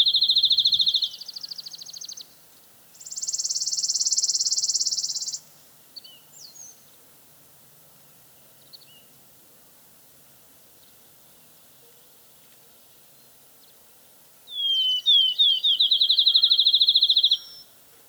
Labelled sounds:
Field Sparrow (Spizella pusilla)
- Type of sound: song